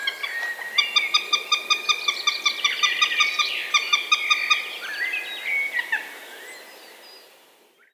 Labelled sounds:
Northern Goshawk (Accipiter gentilis)
- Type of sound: call
- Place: Otelfingen, Dielsdorf, Zürich, Switzerland
- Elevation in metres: 600
- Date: 2021-03-30 18:00